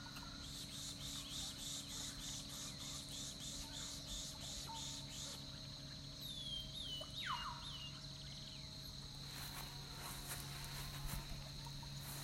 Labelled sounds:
Chestnut-crowned Becard (Pachyramphus castaneus)
- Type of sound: song